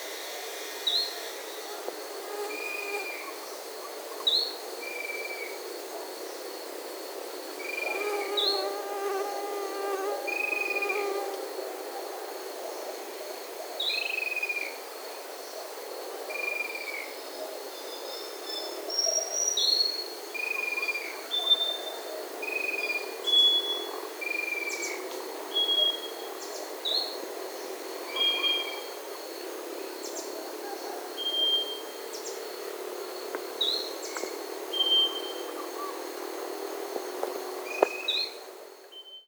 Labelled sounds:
Painted Manakin (Machaeropterus eckelberryi)
- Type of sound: song
- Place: Quebrada Mishquiyacu, Moyobamba, Peru
- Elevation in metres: 1600
- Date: 2023-11-03 07:30